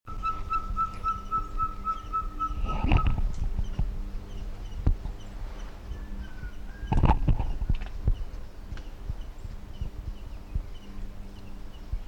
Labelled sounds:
Andean Pygmy Owl (Glaucidium jardinii)
- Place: PNN Chicaque, vereda Fute, Colombia
- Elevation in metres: 2538
- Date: 2000-05-31